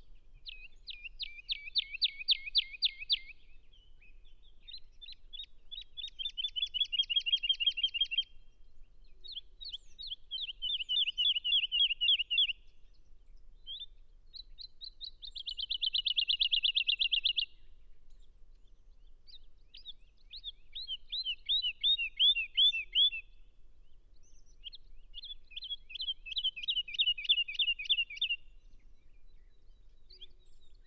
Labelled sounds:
Woodlark (Lullula arborea)
- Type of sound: song